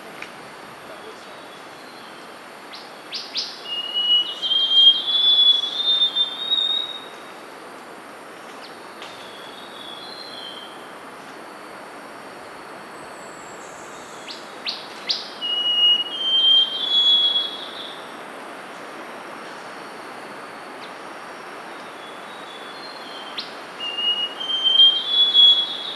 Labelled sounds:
Scaly-crowned Babbler (Malacopteron cinereum)